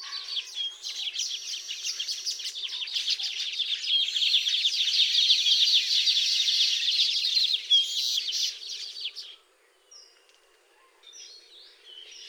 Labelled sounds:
Baya Weaver (Ploceus philippinus)
- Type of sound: call